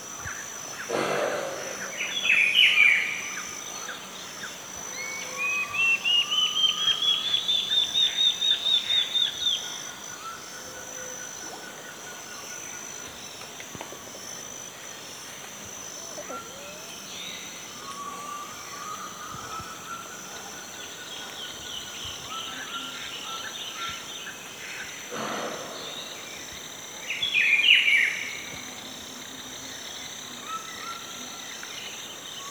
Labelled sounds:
Olivaceous Woodcreeper (Sittasomus griseicapillus)
- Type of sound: song